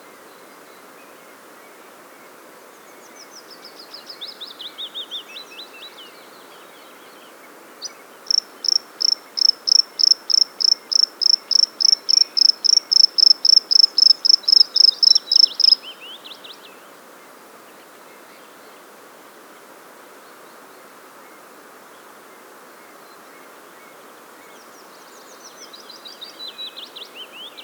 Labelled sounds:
Bluethroat (Luscinia svecica)
- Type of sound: song